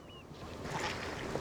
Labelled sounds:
European Shag (Gulosus aristotelis)
- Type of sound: call
- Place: Île-de-Sein, Finistère, Bretagne, France
- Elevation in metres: 0
- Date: 2020-08-31 07:00